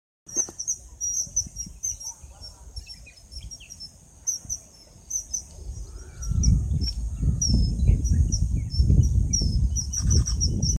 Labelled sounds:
Common Kingfisher (Alcedo atthis)
- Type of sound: song
- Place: Yelagiri, Vellore, Tamil Nadu, India
- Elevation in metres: 1000
- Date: 2017-10-22 07:30
- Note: A pair was sharing a fish hunted by one of them and vocalizing all along